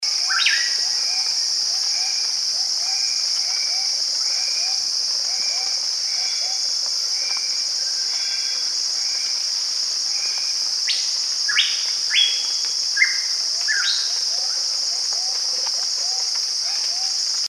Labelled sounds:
Raja Ampat Pitohui (Pitohui cerviniventris)
- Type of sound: song
- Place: Saporkren, Waigeo Selatan, Kabupaten Raja Ampat, Papua Barat, Indonesia
- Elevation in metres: 200
- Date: 2016-09-29 07:00